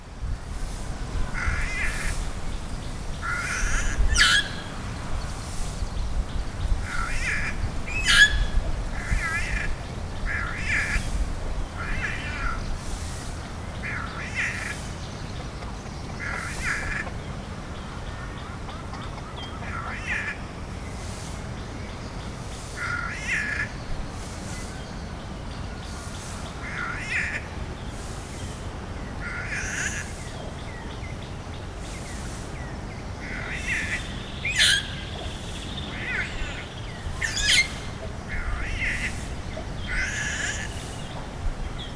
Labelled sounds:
Splendid Starling (Lamprotornis splendidus)
- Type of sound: call
- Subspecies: splendidus
- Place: Botanical Gardens Entebbe, Wakisso District, Uganda
- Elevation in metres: 1100
- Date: 2013-06-04 07:00